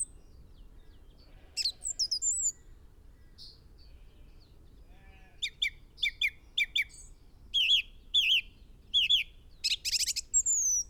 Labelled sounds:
Song Thrush (Turdus philomelos)
- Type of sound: song